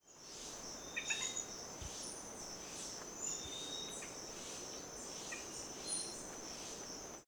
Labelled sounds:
Tawny-crowned Greenlet (Tunchiornis ochraceiceps)
- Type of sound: call
- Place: San Lorenzo, Tarrazu, San José, Costa Rica
- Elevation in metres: 600
- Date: 2020-05-09 11:30
- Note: interesting call, bird seen while calling